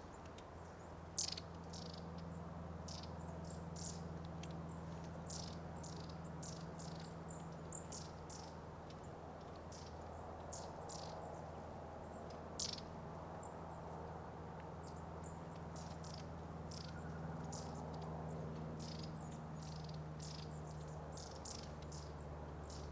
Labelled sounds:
Long-tailed Tit (Aegithalos caudatus)